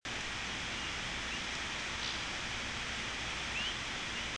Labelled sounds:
Dickcissel (Spiza americana)
- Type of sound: flight call
- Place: Coraopolis, Allegheny County, Pennsylvania, United States
- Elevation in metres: 340
- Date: 2015-05-18 00:11
- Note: Nocturnal flight call recorded by automated NFC station, also heard by the recordist in real time. Call is at 2 seconds into the recording with Swainson's Thrush flight calls audible in the background. Distinguished from Rose-breasted Grosbeak "buzz" call by flatness and the fact that each note of the call (six in all) are distinct from each other, imparting a "flatulent" impression. This effect is obvious when the call is played back at 1/4 speed